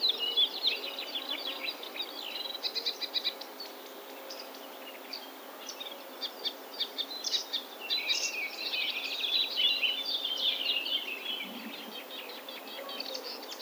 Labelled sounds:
Marsh Warbler (Acrocephalus palustris)